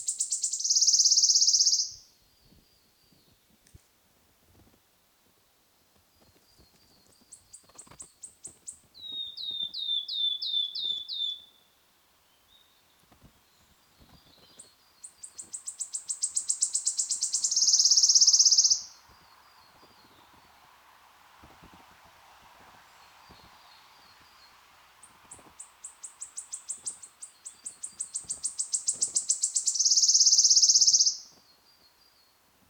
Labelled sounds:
Wood Warbler (Phylloscopus sibilatrix)
- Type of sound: song